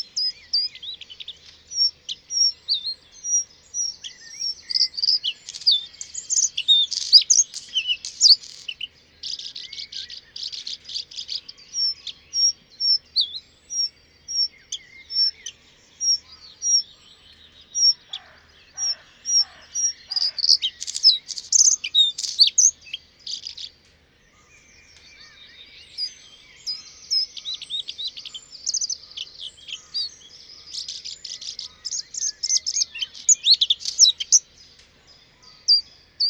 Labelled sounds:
Bluethroat (Luscinia svecica)
- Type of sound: song